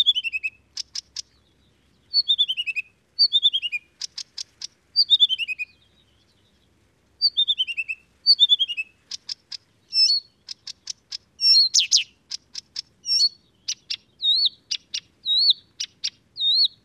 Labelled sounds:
Blyth's Reed Warbler (Acrocephalus dumetorum)
- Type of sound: song